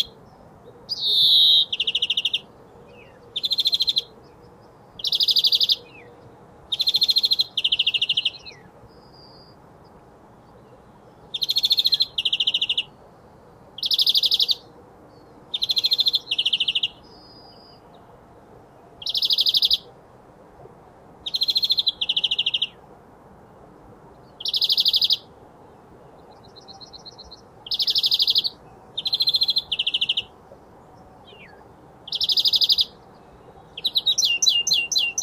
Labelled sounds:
European Greenfinch (Chloris chloris)
- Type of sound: song